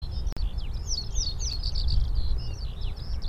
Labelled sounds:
Common Reed Bunting (Emberiza schoeniclus)
- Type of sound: song
- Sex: male
- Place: Dahme-Spreewald (near Heidesee), Brandenburg, Germany
- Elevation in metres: 30
- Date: 2014-03-22 10:15